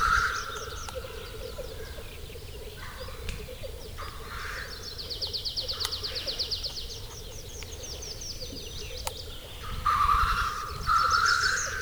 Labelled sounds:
Black Grouse (Lyrurus tetrix)
- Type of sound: song